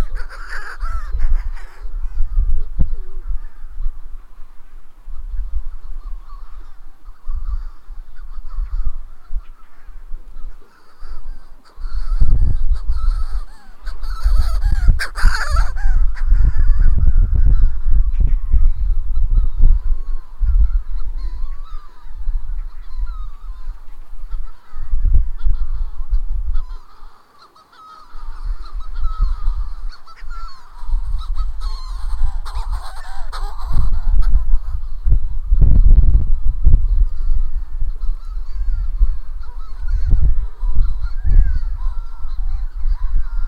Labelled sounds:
Manx Shearwater (Puffinus puffinus)